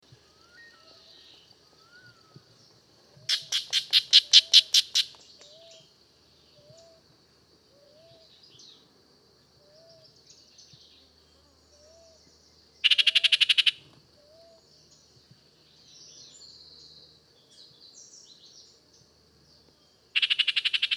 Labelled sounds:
Yellow-breasted Chat (Icteria virens)
- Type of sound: song, flight song
- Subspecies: auricollis
- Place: San Bernardino National Wildlife Refuge, Cochise County, Arizona, United States
- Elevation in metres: 1100
- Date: 2022-06-23 09:45